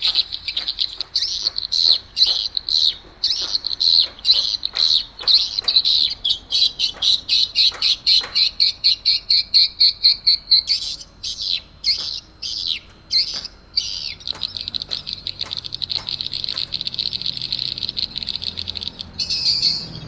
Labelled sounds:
Edible-nest Swiftlet (Aerodramus fuciphagus)
- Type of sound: call